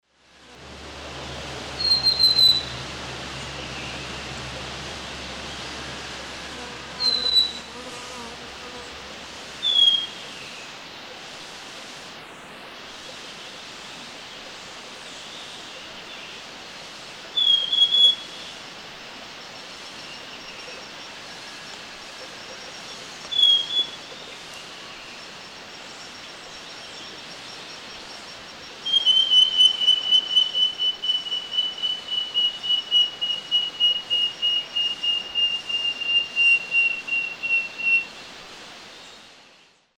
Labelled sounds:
Wing-banded Wren (Microcerculus bambla)
- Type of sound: song
- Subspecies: albigularis
- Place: Napo: km 11.6 Narupa-Loreto road, Ecuador
- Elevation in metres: 1350